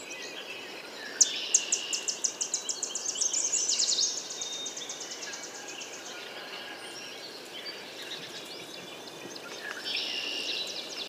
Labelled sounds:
American Yellow Warbler (Setophaga aestiva)
- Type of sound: song